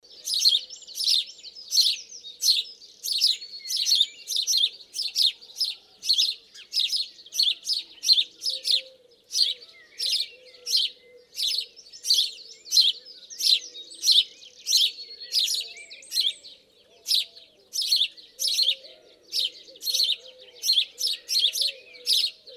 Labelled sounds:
House Sparrow (Passer domesticus)
- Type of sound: call
- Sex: female, male
- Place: Ryedale District (near Helperthorpe), North Yorkshire, England, United Kingdom
- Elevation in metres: 80
- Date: 2013-06-03 04:58
- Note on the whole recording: House sparrow soundscape ... tree sparrow joins later ... open mics on landing net pole ... unfiltered